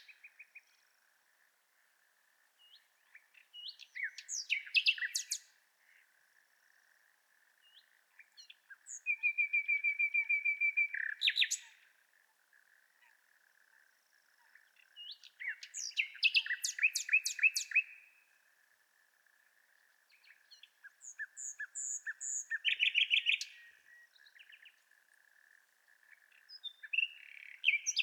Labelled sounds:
Common Nightingale (Luscinia megarhynchos)
- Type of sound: song